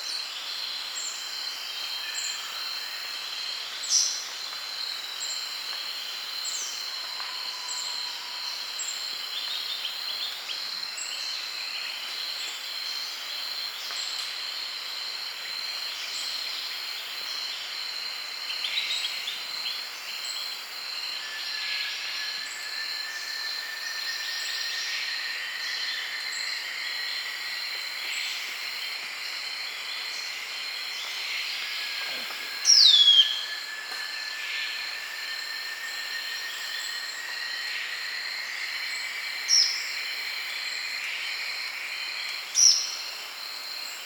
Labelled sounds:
Streaked Bulbul (Ixos malaccensis)
- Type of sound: song
- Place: Kubah National Park, waterfall trail, Sarawak, Malaysia
- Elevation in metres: 300
- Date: 2018-06-25 07:30